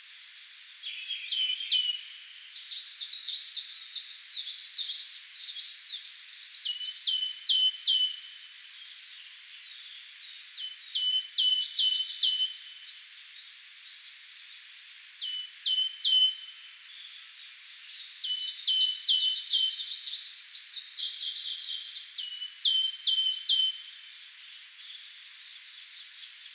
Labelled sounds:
Willow Tit (Poecile montanus)
- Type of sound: song
- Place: Rechka Mishiha village at Baikal Ringing Station, Tankhoy, Irkutsk, Russian Federation
- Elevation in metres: 461
- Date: 2018-06-01 04:40